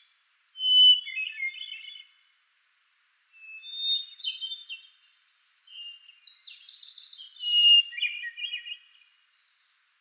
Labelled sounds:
Hermit Thrush (Catharus guttatus)
- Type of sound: song